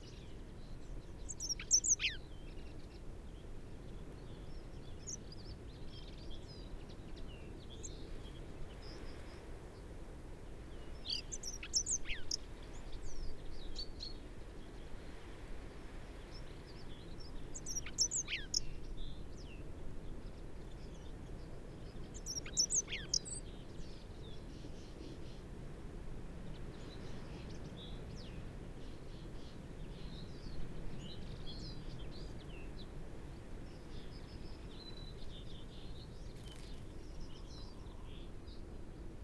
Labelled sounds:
Dunnock (Prunella modularis)
- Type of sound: song